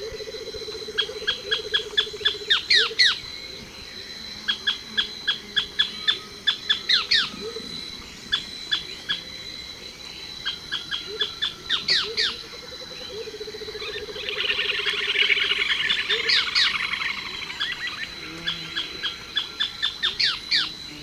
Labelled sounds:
Grey-capped Flycatcher (Myiozetetes granadensis)
- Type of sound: dawn song